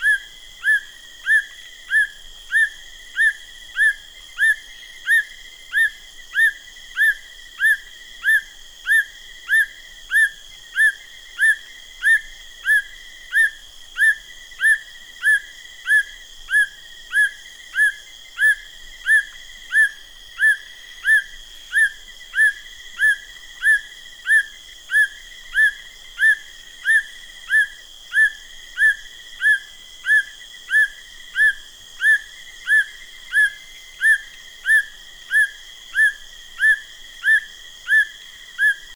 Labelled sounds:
Black Bushbird (Neoctantes niger)
- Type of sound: song